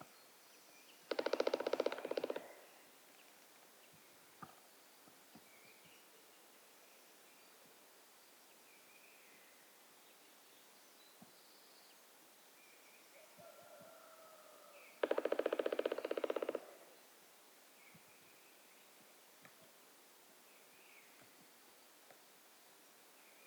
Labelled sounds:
Black Woodpecker (Dryocopus martius)
- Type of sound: call, drumming
- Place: Lutowiska, Bieszczady County, Podkarpackie Voivodeship, Poland
- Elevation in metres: 750
- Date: 2020-03-18 09:30